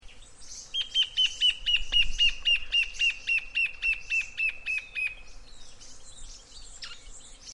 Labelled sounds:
Pacific Hornero (Furnarius cinnamomeus)
- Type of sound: song
- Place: Chaparri Lodge, Lambayeque, Peru
- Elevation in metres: 440
- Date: 2011-05-10 06:22
- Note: Single individual doing cascading sequence